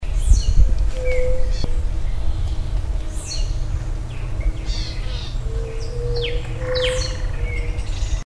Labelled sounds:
White-tipped Dove (Leptotila verreauxi)
- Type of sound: song
- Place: Parque Nacional Natural Macuira, Colombia
- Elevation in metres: 500
- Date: 2005-07-05 08:00